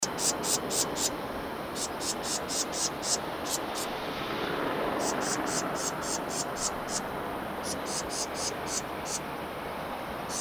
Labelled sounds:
House Wren (Troglodytes aedon)
- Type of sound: alarm call
- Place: Laguna Las Pintitas, San Pedro Tlaquepaque, Jalisco, Mexico
- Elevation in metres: 1500
- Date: 2015-10-21 11:00